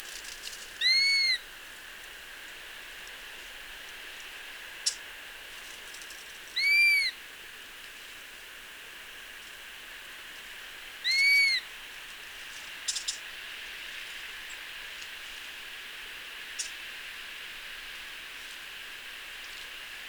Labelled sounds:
Dusky-capped Flycatcher (Myiarchus tuberculifer)
- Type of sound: call
- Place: San Augustin Etla, camino al bosque, Mexico
- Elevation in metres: 1900
- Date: 2018-01-17 08:30